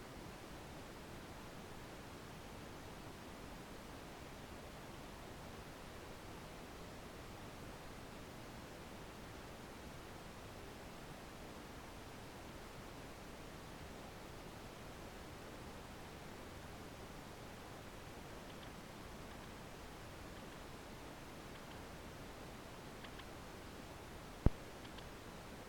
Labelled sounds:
Common Moorhen (Gallinula chloropus)
- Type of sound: nocturnal flight call